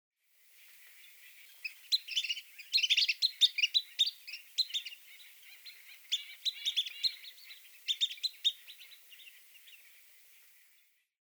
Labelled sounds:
Pygmy Nuthatch (Sitta pygmaea)
- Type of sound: call
- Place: Cuyamaca Rancho State Park, San Diego County, California, United States
- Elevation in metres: 1400
- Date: 2012-10-30 10:07